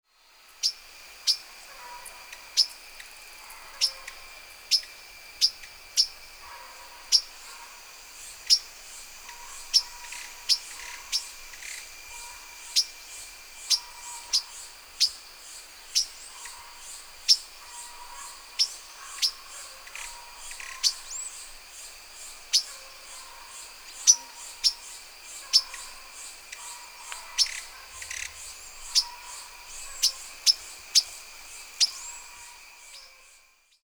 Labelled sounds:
Silver-beaked Tanager (Ramphocelus carbo)
- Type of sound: chamado
- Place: Linha C-01, Brazil
- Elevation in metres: 100
- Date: 2018-08-05 12:40
- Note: Fêmea adulta